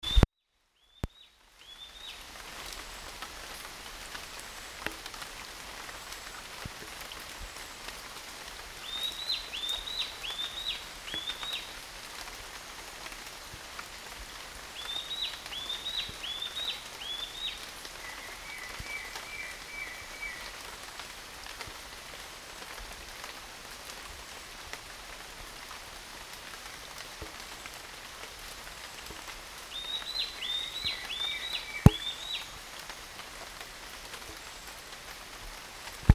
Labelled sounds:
Dot-backed Antbird (Hylophylax punctulatus)
- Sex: male
- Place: La Macarena, Meta, Colombia
- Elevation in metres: 260
- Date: 2021-05-13 10:00